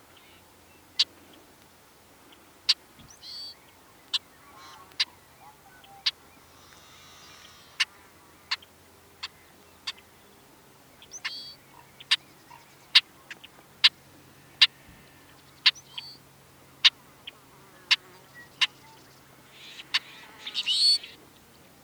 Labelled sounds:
Brewer's Blackbird (Euphagus cyanocephalus)